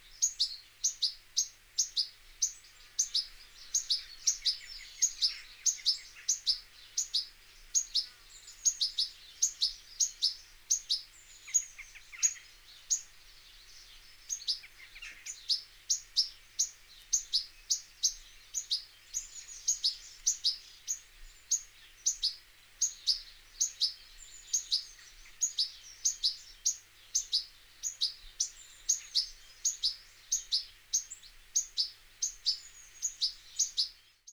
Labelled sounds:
European Goldfinch (Carduelis carduelis)
- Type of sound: begging call